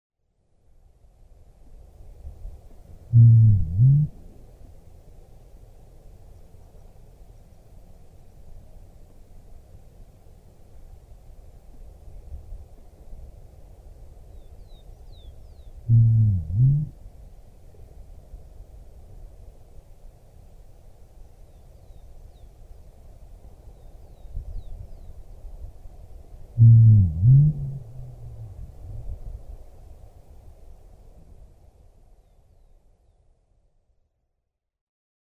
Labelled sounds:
Greater Rhea (Rhea americana)
- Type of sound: booming
- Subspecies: albescens
- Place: Estancia El Potrero, Gualeguaychu_Entre Rios, Argentina
- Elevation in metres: 20
- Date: 2008-10-17